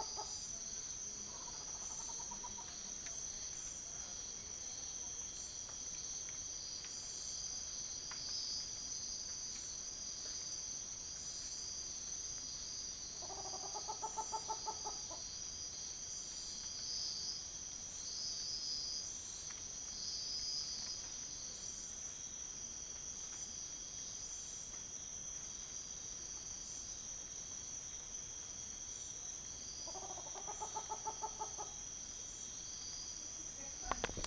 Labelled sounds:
Pacific Screech Owl (Megascops cooperi)
- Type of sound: song